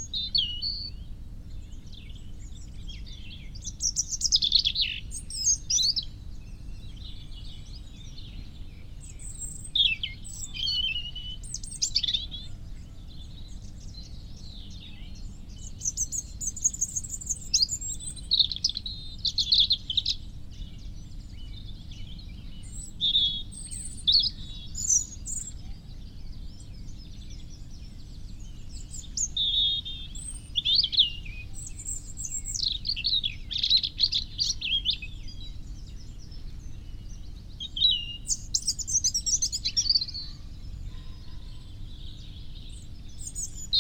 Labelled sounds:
European Robin (Erithacus rubecula)
- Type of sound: song